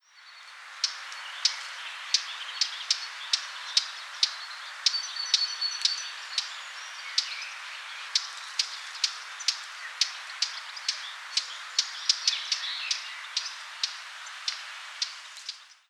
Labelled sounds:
Eurasian Blackcap (Sylvia atricapilla)
- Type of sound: call
- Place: Park Północny (near Tychy), Tychy, śląskie, Poland
- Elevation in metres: 260
- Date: 2019-04-17 11:30
- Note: City park, high pass filter 1800 Hz, low pass filter 9000 Hz, ZOOM H1n